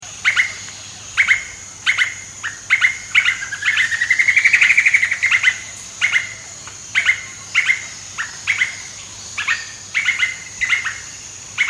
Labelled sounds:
Plumbeous Antbird (Myrmelastes hyperythrus)
- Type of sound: call, song
- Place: Tuichi-Hondo, 30 km se of Chalalan; Madidi NP, La Paz, Bolivia
- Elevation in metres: 350
- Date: 2001-03-05 7:48
- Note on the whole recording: After playback. Bennett: Two male plumaged birds, one giving the call note (perhaps alarm call) the other song. Scores for calls